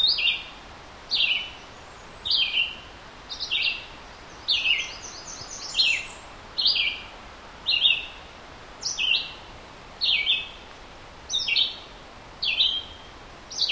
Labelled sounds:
Red-eyed Vireo (Vireo olivaceus)
- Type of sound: song